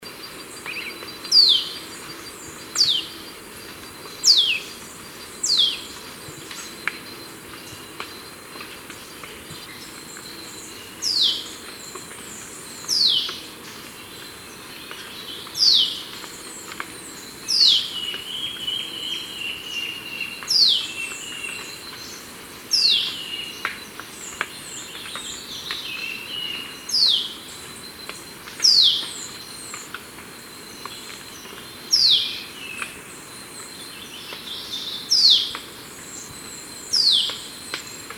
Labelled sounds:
Fulvous Shrike-Tanager (Lanio fulvus)
- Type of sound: call
- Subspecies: peruvianus
- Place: Napo: km 11.6 Narupa-Loreto road, Ecuador
- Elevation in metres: 1350
- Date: 1992-10-11